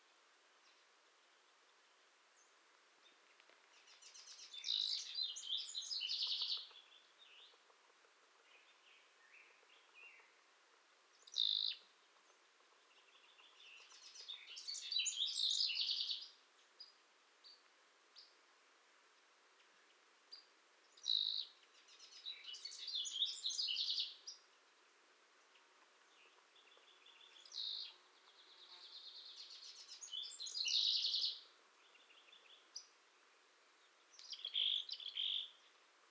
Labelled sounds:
Mexican Chickadee (Poecile sclateri)
- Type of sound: call